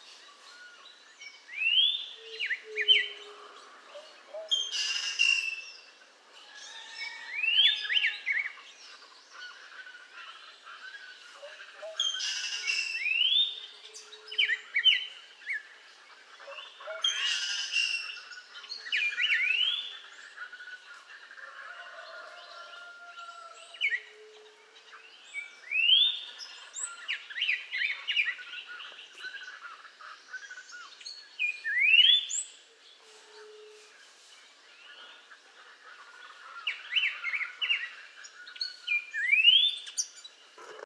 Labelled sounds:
Yellow Grosbeak (Pheucticus chrysopeplus)
- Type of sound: song